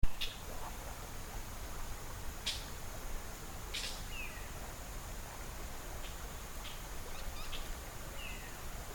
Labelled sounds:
Amazon Kingfisher (Chloroceryle amazona)
- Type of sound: flight call
- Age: adult
- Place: Foz do rio Sucupira, Porto Franco, Maranhão, Brazil
- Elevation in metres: 140
- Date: 2023-07-07 9:26
- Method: in the hand